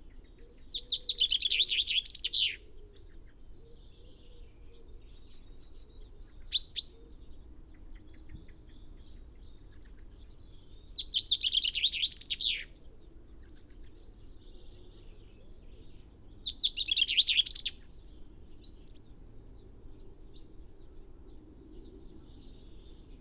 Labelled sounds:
Common Chaffinch (Fringilla coelebs)